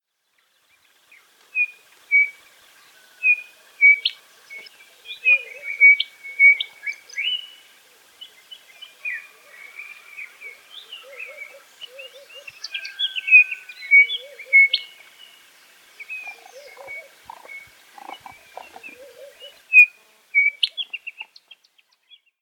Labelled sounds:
Chinspot Batis (Batis molitor)
- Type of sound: song
- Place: City of Matlosana, Southern DC, North West, South Africa
- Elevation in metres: 1400
- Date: 2019-12-16 05:30
- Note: Calling from thick bush along koppie